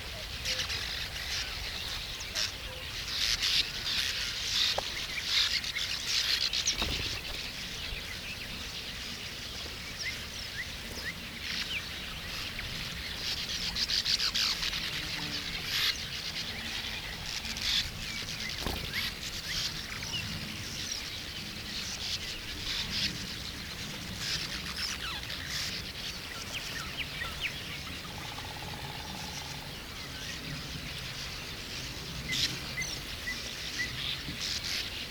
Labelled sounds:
Sand Martin (Riparia riparia)